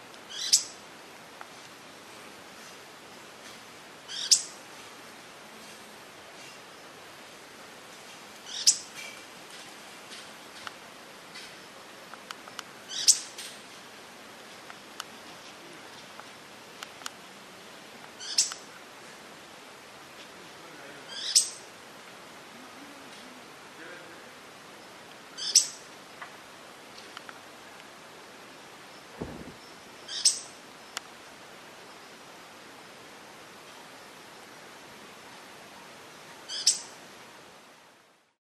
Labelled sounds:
Baird's Flycatcher (Myiodynastes bairdii)
- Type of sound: call